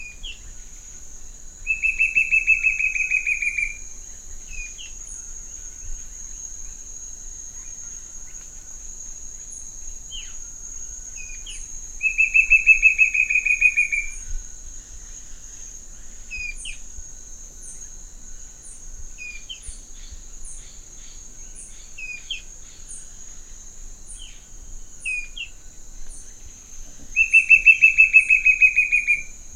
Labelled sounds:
East Amazonian Fire-eye (Pyriglena leuconota)
- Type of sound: song
- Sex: male
- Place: Tapirapé Aquirí National Forest, Brazil
- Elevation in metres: 220
- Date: 2021-08-05 07:30